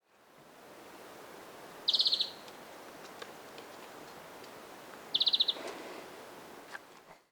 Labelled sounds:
European Greenfinch (Chloris chloris)
- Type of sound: flight call
- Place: Sääre, Torgu vald, Saaremaa, Estonia
- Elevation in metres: 10
- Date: 2023-10-24 08:30